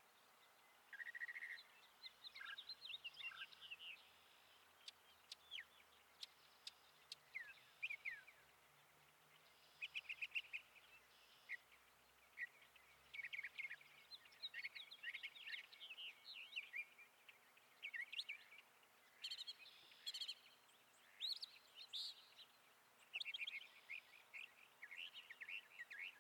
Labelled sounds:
Northern Mockingbird (Mimus polyglottos)
- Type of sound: song